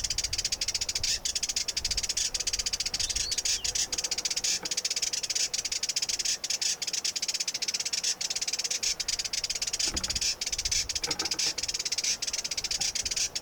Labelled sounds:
Sardinian Warbler (Curruca melanocephala)
- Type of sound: call